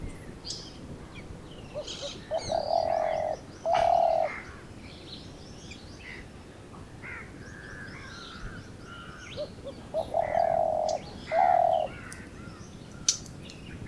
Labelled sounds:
Spotted Dove (Spilopelia chinensis)
- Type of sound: call
- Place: IIT Madras, Chennai, Tamil Nadu, India
- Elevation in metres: 10
- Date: 2019-02-27 07:10